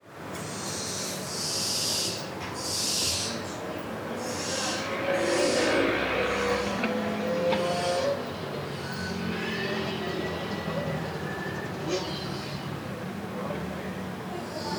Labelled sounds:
Western Barn Owl (Tyto alba)
- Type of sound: begging call, call
- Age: nestling
- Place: Luz de Tavira (near Luz (Luz de Tavira)), Tavira, Faro, Portugal
- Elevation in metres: 40
- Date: 2023-02-18 20:07